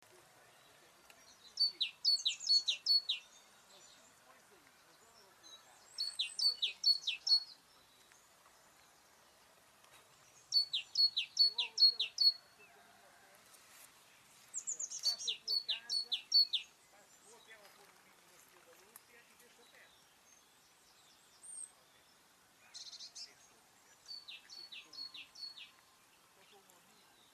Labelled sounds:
Great Tit (Parus major)
- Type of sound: song
- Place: Praia Fluvial de Adaufe, Braga, Portugal
- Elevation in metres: 30
- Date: 2019-03-12 12:19